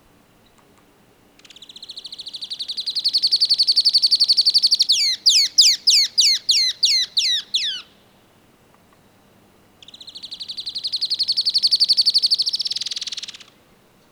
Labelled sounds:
Long-tailed Cinclodes (Cinclodes pabsti)
- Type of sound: song
- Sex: male
- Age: adult
- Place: SF de Paula, Rio Grande do Sul, Brazil
- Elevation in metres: 900
- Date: 2023-08-05 18:00